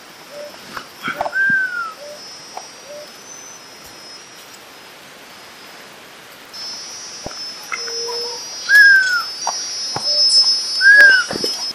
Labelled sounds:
Swainson's Flycatcher (Myiarchus swainsoni)
- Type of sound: song
- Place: Nerópolis, Goiás-Fundação Paulo de Tarso, Brazil
- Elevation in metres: 850
- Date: 2020-06-05 9:50